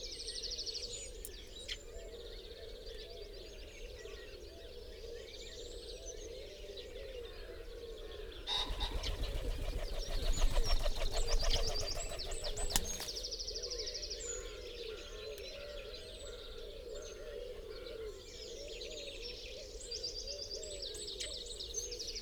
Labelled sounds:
Common Wood Pigeon (Columba palumbus)
- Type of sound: call